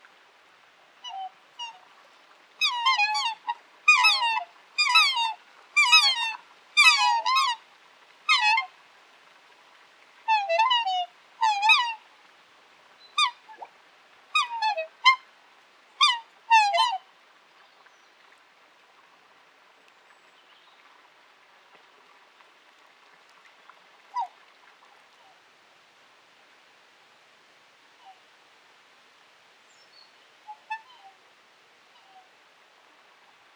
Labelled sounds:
Black Swan (Cygnus atratus)
- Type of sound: call, song
- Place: Trappes, Yvelines, Île-de-France, France
- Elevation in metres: 160
- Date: 2020-09-26 07:30
- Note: Feral population, now considered as belonging to French avifauna